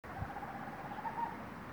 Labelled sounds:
Tropical Screech Owl (Megascops choliba)
- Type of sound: call
- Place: Montevideo, Montevideo, Uruguay
- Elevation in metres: 5
- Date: 2017-06-15 01:00